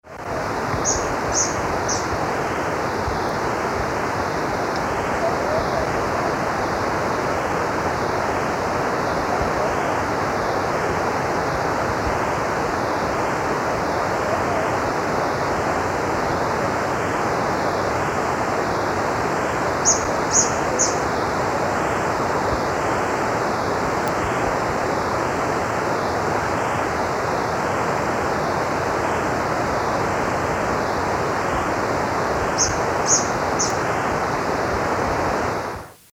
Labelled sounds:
Orange-crested Flycatcher (Myiophobus phoenicomitra)
- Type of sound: call
- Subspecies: phoenicomitra
- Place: Zamora-Chinchipe: Río Bombuscaro, Ecuador
- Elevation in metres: 1000
- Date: 1994-10-23 10:30